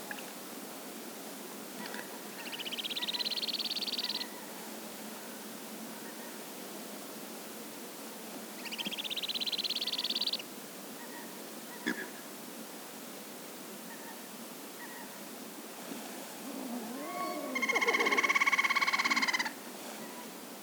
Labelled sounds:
Andean Flicker (Colaptes rupicola)